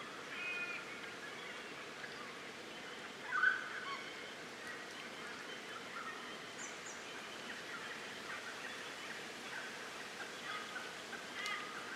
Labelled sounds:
Noisy Friarbird (Philemon corniculatus)